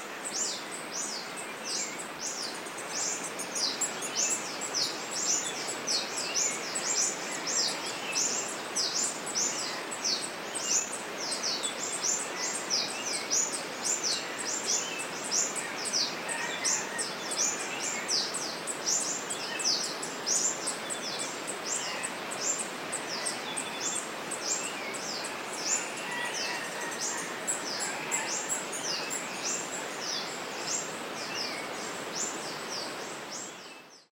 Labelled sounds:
Yellow-throated Bush Tanager (Chlorospingus flavigularis)
- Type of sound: song